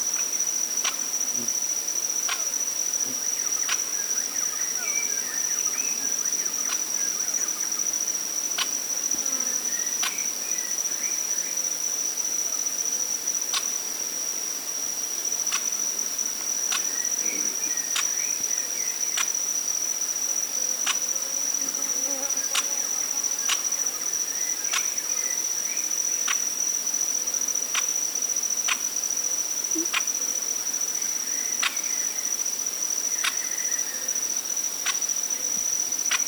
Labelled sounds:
Crested Oropendola (Psarocolius decumanus)